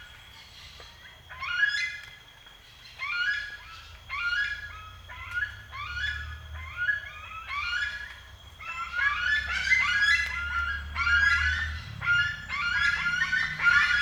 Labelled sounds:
Chestnut-winged Chachalaca (Ortalis garrula)
- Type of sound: call